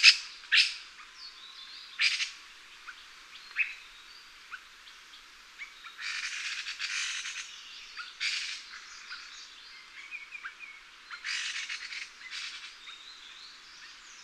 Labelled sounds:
Coral-billed Scimitar Babbler (Pomatorhinus ferruginosus)